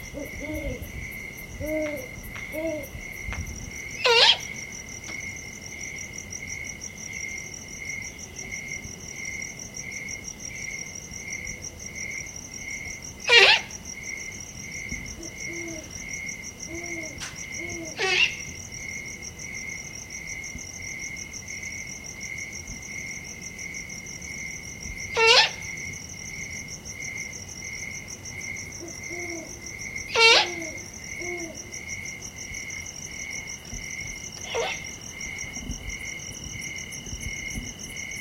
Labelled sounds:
Great Horned Owl (Bubo virginianus)
- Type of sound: call